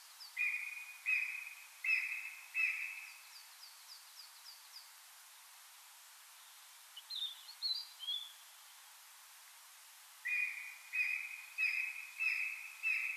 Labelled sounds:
Lesser Spotted Eagle (Clanga pomarina)
- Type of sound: call